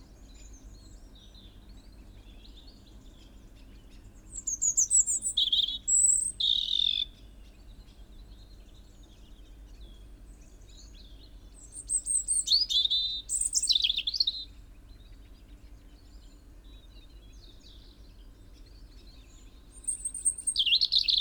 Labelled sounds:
European Robin (Erithacus rubecula)
- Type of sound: song